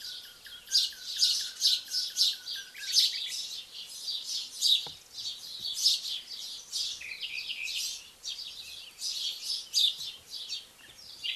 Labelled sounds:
House Sparrow (Passer domesticus)